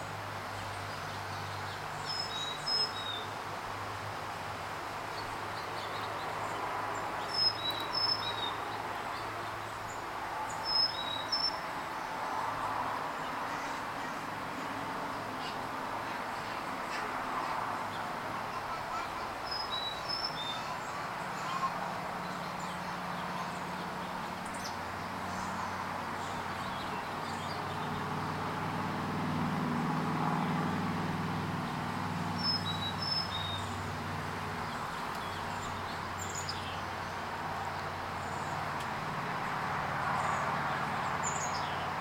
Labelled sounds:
Carolina Chickadee (Poecile carolinensis)